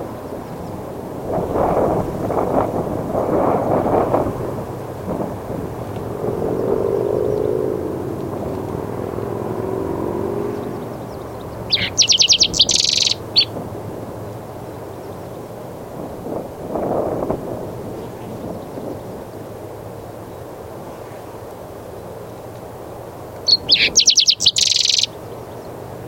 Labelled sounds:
Green-tailed Towhee (Pipilo chlorurus)
- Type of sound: song